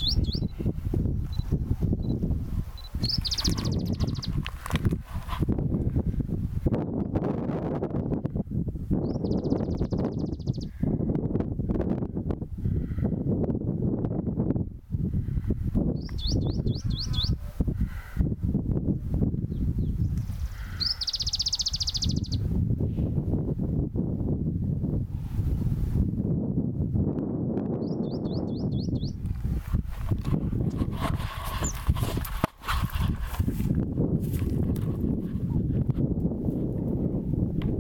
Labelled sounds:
Dusky Sunbird (Cinnyris fuscus)
- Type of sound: call